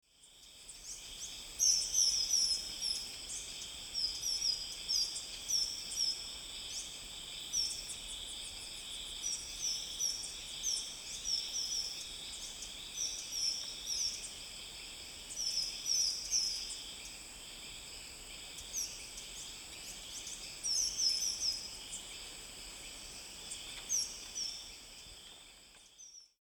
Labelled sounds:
Blue-backed Tanager (Cyanicterus cyanicterus)
- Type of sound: call ?
- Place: Piste Montagne de fer, French Guiana
- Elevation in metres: 50
- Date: 2008-12-28 17:00
- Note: Group of eight individuals including at least one male adult, several females and juveniles